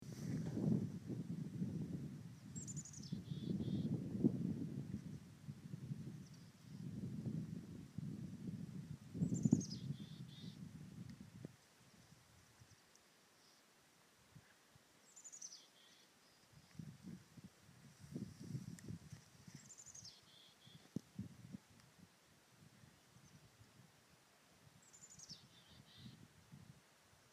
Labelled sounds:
Mountain Chickadee (Poecile gambeli)
- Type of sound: call
- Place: Moffat, Saguache County, Colorado, United States
- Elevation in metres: 2600
- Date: 2014-03-04 10:00